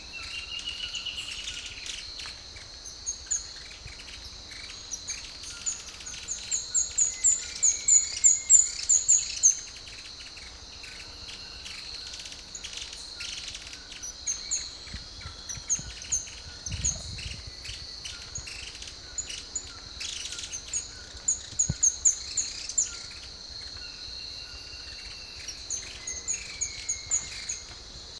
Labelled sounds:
Speckled Spinetail (Cranioleuca gutturata)
- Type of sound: call
- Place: Belo Monte, left bank of Rio Xingu, Pará, Brazil
- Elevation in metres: 100
- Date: 2008-07-24 08:00